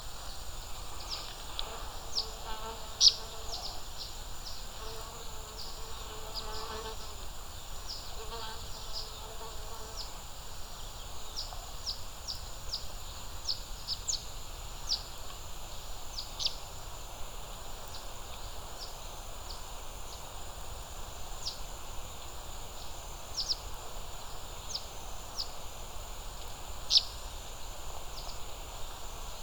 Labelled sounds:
White-thighed Swallow (Atticora tibialis)
- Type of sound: call
- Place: Iracema falls, Presidente Figueiredo, Amazonas, Brazil
- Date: 2006-07-17 11:30
- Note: ID certainty 100%. (Archiv. tape 391 side B track 14 seq. A)